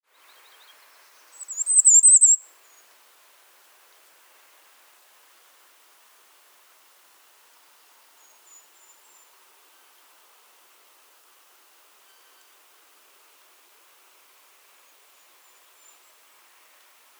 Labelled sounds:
Bay-breasted Warbler (Setophaga castanea)
- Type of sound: song
- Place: Tourbières de Saint-Just-de-Bretenières, Montmagny, Québec, Canada
- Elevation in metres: 360
- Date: 2017-05-21 11:30
- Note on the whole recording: Singing and foraging at mid-level. Habitat: mature coniferous forest